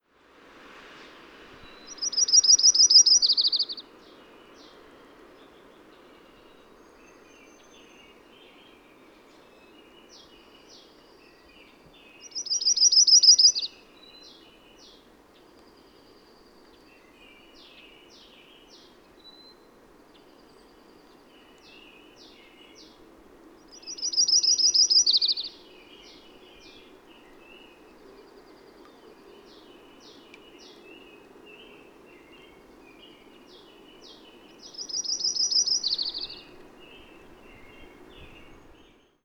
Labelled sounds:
Myrtle Warbler (Setophaga coronata)
- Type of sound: song
- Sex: male
- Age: adult
- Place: Goulds, Newfoundland and Labrador, Canada
- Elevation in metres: 150
- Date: 2010-08-05 06:03